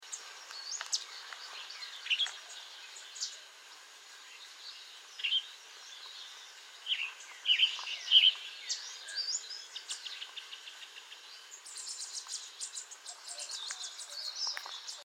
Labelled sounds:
Pacific-slope Flycatcher (Empidonax difficilis)
- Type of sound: call
- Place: San Bernardino National Wildlife Refuge, Cochise County, Arizona, United States
- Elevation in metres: 1100
- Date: 2019-05-28 06:30